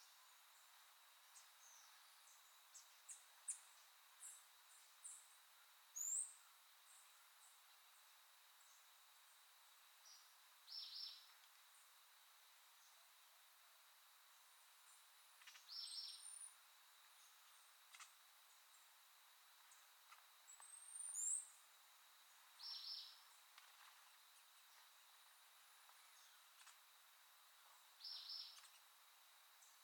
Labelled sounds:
Orange-breasted Fruiteater (Pipreola jucunda)
- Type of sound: call